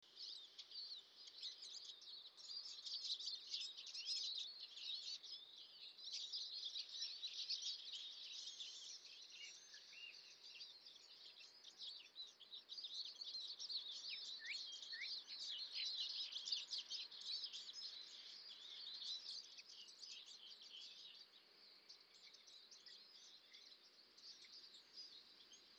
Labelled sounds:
Eurasian Siskin (Spinus spinus)
- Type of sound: song
- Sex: male
- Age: adult
- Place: Luojing Water Conservation Forest, Shanghai, China
- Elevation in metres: 0
- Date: 2020-04-11 14:08
- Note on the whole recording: 群体